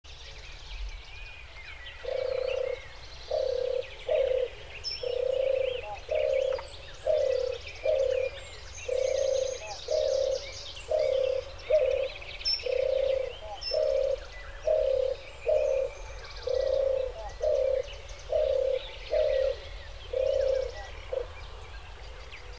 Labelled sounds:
European Turtle Dove (Streptopelia turtur)
- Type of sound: song
- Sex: male
- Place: Peña de francia, Salamanca, Castilla y León, Spain
- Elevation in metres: 1500
- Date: 2017-05-03